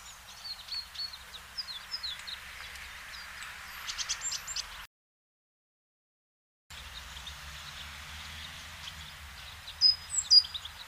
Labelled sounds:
Great Tit (Parus major)
- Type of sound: call